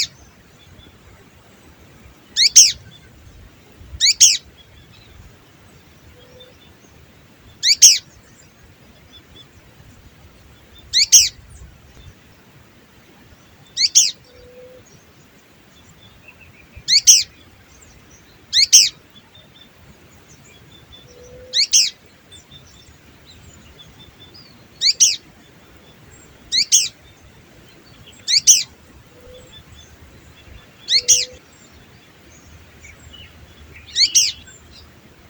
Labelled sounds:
Pale-breasted Spinetail (Synallaxis albescens)